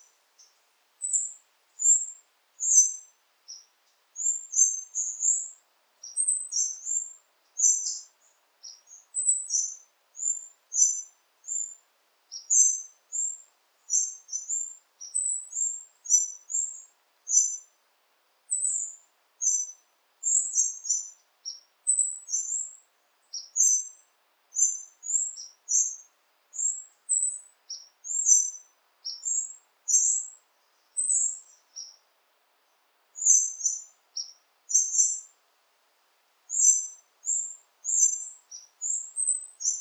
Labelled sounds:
Buff-throated Saltator (Saltator maximus)
- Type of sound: song